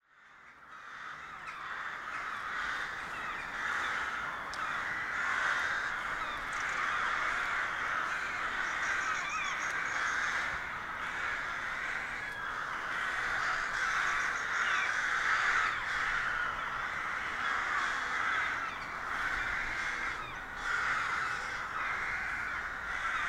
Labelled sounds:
Rook (Corvus frugilegus)
- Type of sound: call
- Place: Lurgan Park, Craigavon, Northern Ireland, United Kingdom
- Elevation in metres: 50
- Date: 2021-12-26 15:00